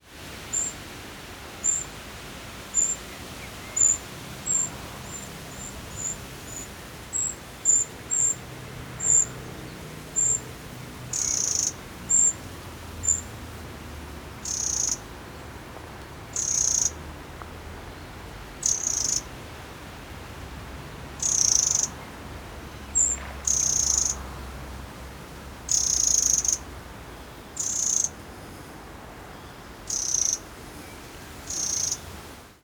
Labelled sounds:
Eurasian Wren (Troglodytes troglodytes)
- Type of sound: begging call, call
- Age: adult, juvenile
- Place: Amsterdam, Amsterdam, Noord-Holland, Netherlands
- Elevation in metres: 0
- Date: 2020-06-27 14:43
- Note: The sound came from a reed collar, and I briefly saw a small reed warbler there. There are two types of rattle-like sound: weaker at first, and stronger after 11 seconds. A later visit proved these to be Eurasian Wrens. See also XC577904